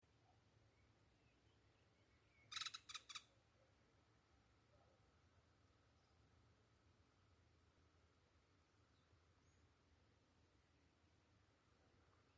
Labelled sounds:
Pallid Harrier (Circus macrourus)
- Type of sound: alarm call
- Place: Dobřichov, Kolín, Středočeský kraj, Czech Republic
- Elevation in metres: 190
- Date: 2020-06-25 19:00